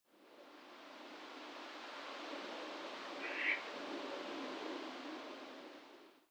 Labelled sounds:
Caspian Tern (Hydroprogne caspia)
- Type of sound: flight call, nocturnal flight call
- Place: Arnhem, Arnhem, Gelderland, Netherlands
- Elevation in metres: 10
- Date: 2018-09-03 00:36